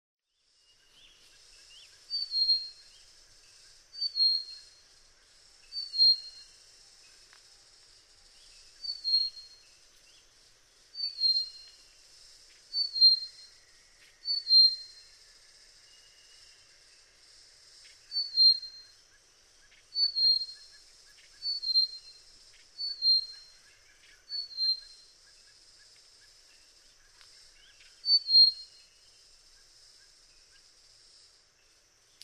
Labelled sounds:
Jameson's Wattle-eye (Platysteira jamesoni)
- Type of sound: song
- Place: Semuliki National Park, Bundibugyo, Western Region, Uganda
- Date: 2022-06-21 09:00